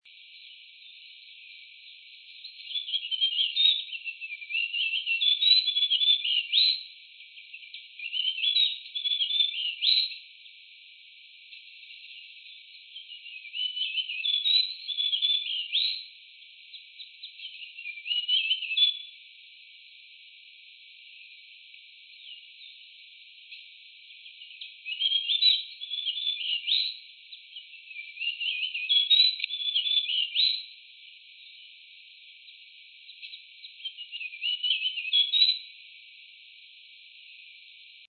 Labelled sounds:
Russet-crowned Warbler (Myiothlypis coronata)
- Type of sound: Song
- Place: Colombia, Tolima, Anzoategui, Palomar, Parche de bosque
- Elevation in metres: 2800
- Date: 2007-05-09 9:00